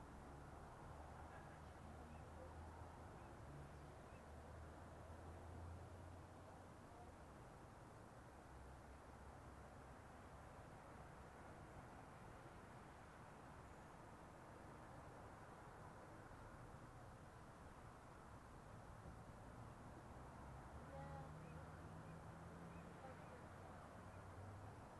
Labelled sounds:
Eurasian Teal (Anas crecca)
- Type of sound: nocturnal flight call
- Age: adult
- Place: Great Britain (near Banbury), Oxfordshire, England, United Kingdom
- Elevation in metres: 100
- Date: 2021-03-21 22:10